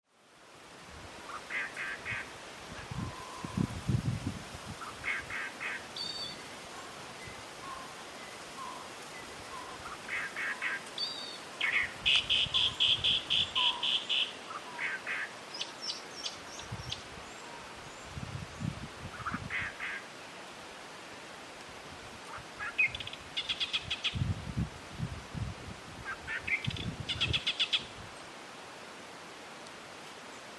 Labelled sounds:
Long-tailed Mockingbird (Mimus longicaudatus)
- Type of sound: call, song
- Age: adult
- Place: Reserva Ecológica Arenillas, El Oro, Ecuador
- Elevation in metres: 40
- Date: 2016-12-14 09:00